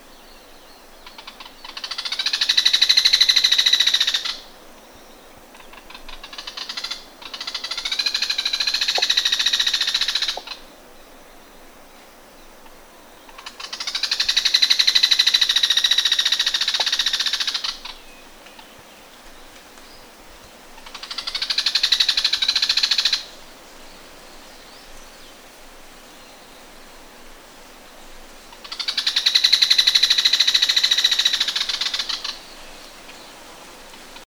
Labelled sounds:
Buff-browed Foliage-gleaner (Syndactyla rufosuperciliata)
- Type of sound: canto